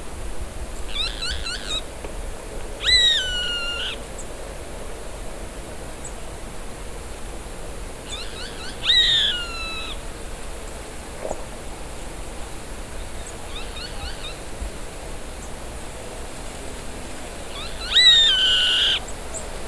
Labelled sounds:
Roadside Hawk (Rupornis magnirostris)
- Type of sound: call